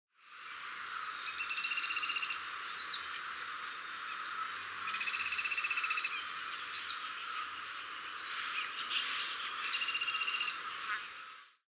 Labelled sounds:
Brown-capped Pygmy Woodpecker (Yungipicus nanus)
- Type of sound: call
- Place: Kitulgala village area, Sri Lanka
- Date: 2016-03-21 17:30